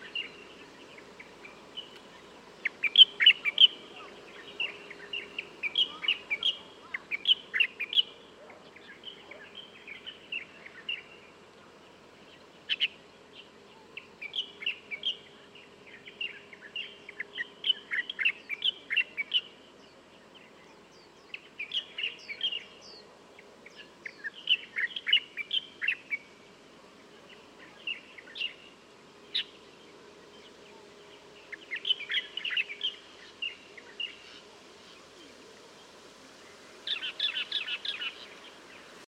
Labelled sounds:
Styan's Bulbul (Pycnonotus taivanus)
- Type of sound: song